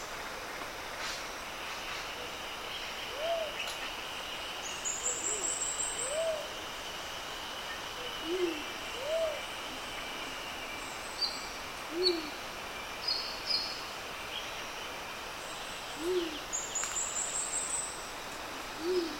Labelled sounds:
Yellow-breasted Fruit Dove (Ptilinopus occipitalis)
- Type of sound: song
- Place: Negros; Patag, Philippines
- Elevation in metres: 850
- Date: 2010-05-13
- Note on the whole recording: Previously published on AVoCet as AV10771. Certainty: 100%. ID determined by: not specifically indicated; recordist normally sees birds recorded and indicates if any question; matches knowns. GPS: recordist's estimate